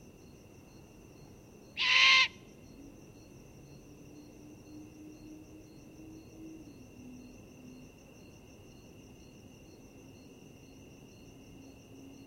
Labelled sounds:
Great Horned Owl (Bubo virginianus)
- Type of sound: begging call